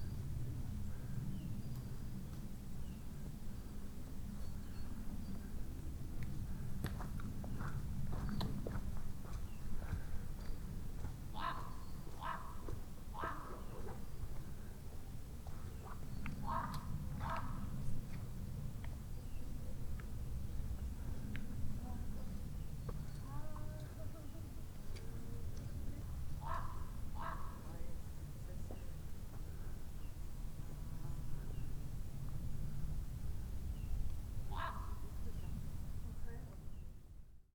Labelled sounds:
Northern Raven (Corvus corax)
- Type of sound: call